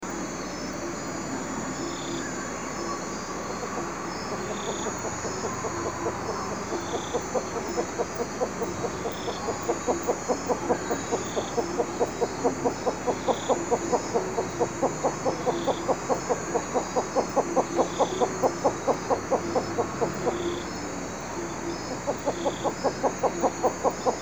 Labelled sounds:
Pacific Screech Owl (Megascops cooperi)
- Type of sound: song
- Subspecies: cooperi
- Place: Caño Negro Wildlife Refuge (riparian forest), Alajuela, Costa Rica
- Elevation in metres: 40
- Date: 2019-02-03